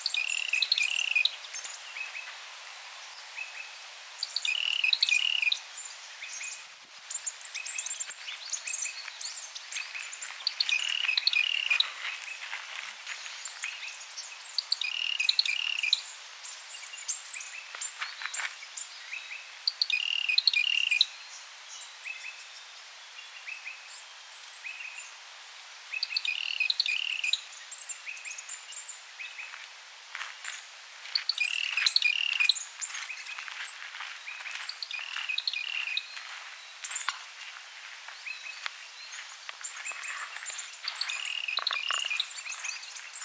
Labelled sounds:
Red-capped Robin (Petroica goodenovii)
- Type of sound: call
- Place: Dryandra, Shire of Cuballing, Western Australia, Australia
- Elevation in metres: 300
- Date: 2018-12-01 10:00
- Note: Natural calls from group of 4 adults, about 3-5 meters above ground, moving through trees, inside woods about 1 km from park road